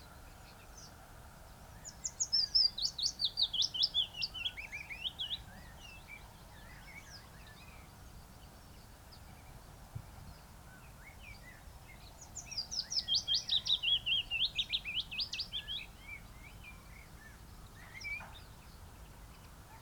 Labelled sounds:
Willow Warbler (Phylloscopus trochilus)
- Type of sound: song